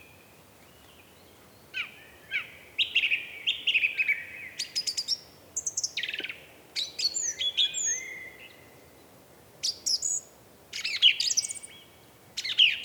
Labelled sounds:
Song Thrush (Turdus philomelos)
- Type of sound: song